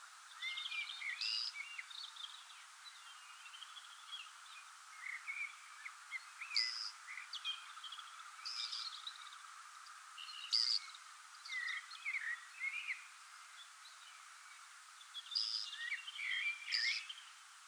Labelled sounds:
Great Grey Shrike (Lanius excubitor)